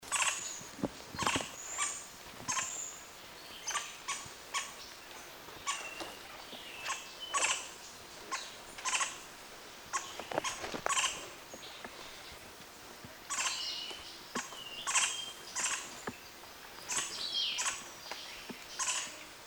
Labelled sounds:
Pale-billed Woodpecker (Campephilus guatemalensis)
- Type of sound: call
- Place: Rio Bravo Research Area, Orange Walk Dist., Belize
- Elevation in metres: 100
- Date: 1994-02-26